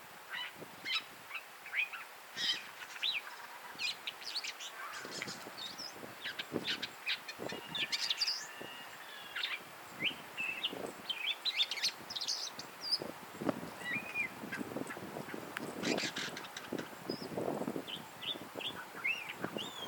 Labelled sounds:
Mocking Cliff Chat (Thamnolaea cinnamomeiventris)